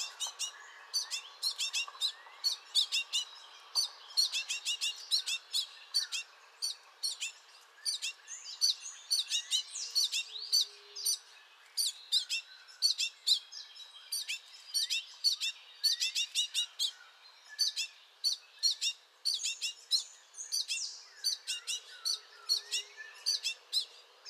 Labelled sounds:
Black-headed Siskin (Spinus notatus)
- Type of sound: call